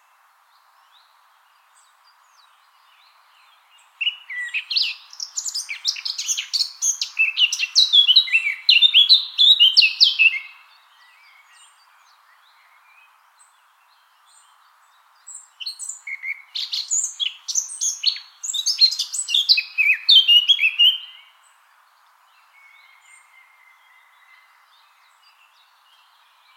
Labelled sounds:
Eurasian Blackcap (Sylvia atricapilla)
- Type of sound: song